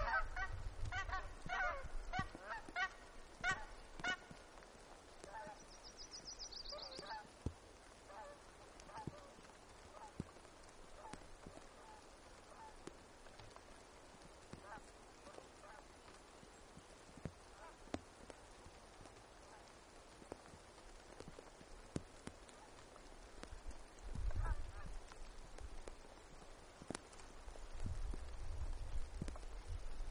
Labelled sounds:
Canada Goose (Branta canadensis)
- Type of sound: call